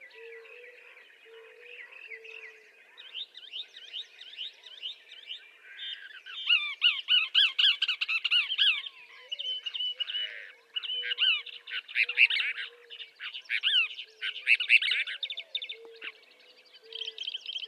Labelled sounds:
Cassin's Kingbird (Tyrannus vociferans)
- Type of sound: dawn song